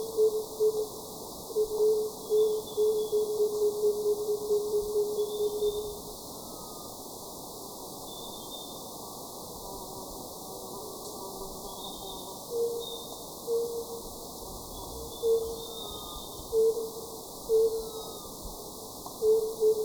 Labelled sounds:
Tambourine Dove (Turtur tympanistria)
- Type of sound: call